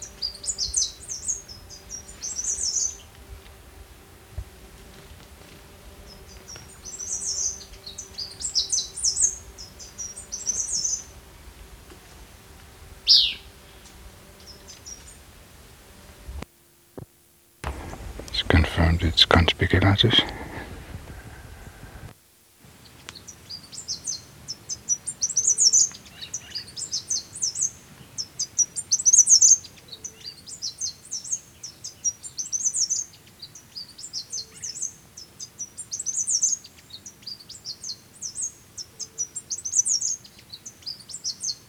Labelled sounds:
White-lored Warbler (Myiothlypis conspicillata)